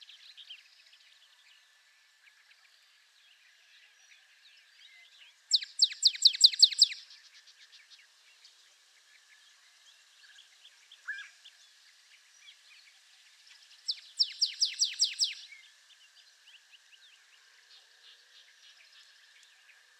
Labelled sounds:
Canyon Towhee (Melozone fusca)
- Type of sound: song